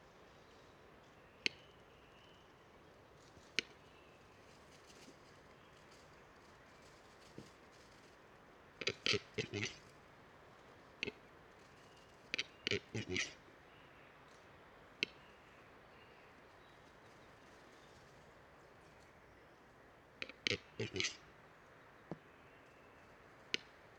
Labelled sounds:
Western Capercaillie (Tetrao urogallus)